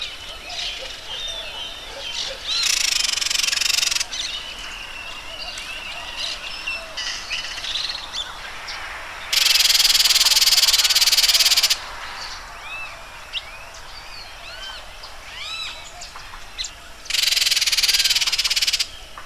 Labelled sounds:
Baltimore Oriole (Icterus galbula)
- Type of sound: call
- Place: Puerto Arista, Chiapas 0 -, Mexico
- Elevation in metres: 20
- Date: 2001-03-17 07:30